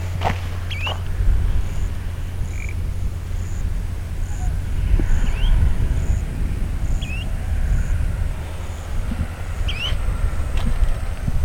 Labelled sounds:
Kittlitz's Plover (Charadrius pecuarius)
- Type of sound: alarm call
- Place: Roadside Pond near aiport, Toliara, Madagascar
- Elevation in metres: 0
- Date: 2013-11-17 16:30